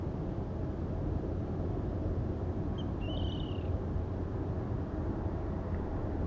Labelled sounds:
Water Rail (Rallus aquaticus)
- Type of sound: nocturnal flight call
- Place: Bodegraven, Bodegraven-Reeuwijk, Zuid-Holland, Netherlands
- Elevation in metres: 0
- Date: 2022-10-23 04:10